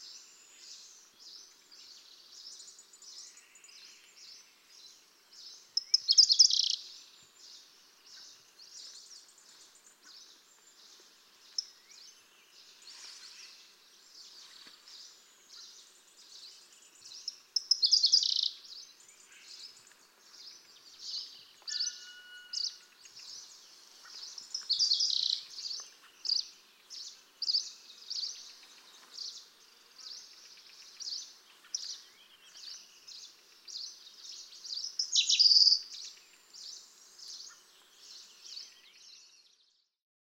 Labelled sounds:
Yellow-streaked Warbler (Phylloscopus armandii)
- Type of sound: song